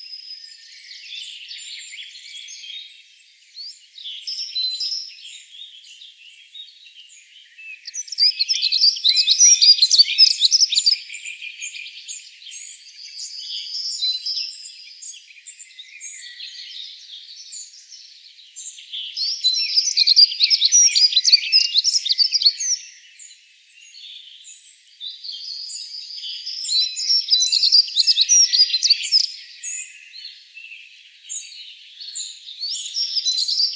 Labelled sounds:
Dunnock (Prunella modularis)
- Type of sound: song